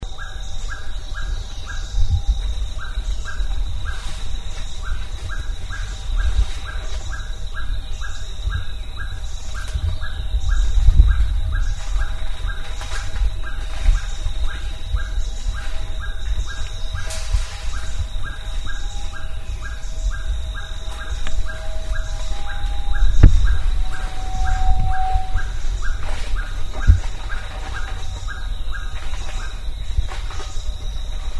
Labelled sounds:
Blackish Tapaculo (Scytalopus latrans)
- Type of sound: song
- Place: San Bernardo (Cundinamarca), Colombia
- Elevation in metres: 2500
- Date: 2008-08-03 06:00